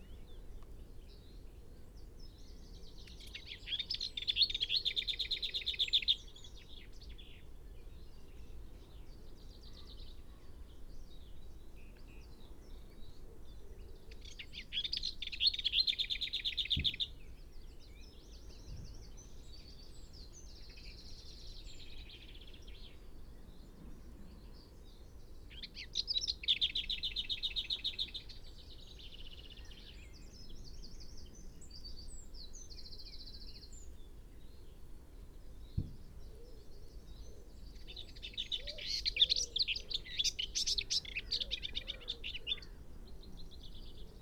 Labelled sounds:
Lesser Whitethroat (Curruca curruca)
- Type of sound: song